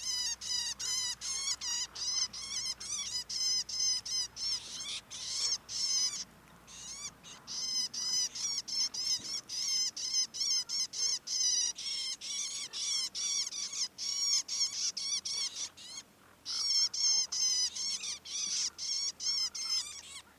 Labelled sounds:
Red-backed Shrike (Lanius collurio)